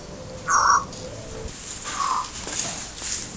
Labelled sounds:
Bearded Barbet (Lybius dubius)
- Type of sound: call
- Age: adult
- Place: Gwarinpa Estate, Abuja, Federal Capital Territory, Nigeria
- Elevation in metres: 460
- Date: 2021-07-22 07:30